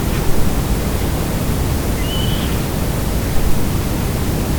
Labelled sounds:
Water Rail (Rallus aquaticus)
- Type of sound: flight call
- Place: Amersfoort, Amersfoort, Utrecht, Netherlands
- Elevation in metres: 10
- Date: 2018-09-13 02:40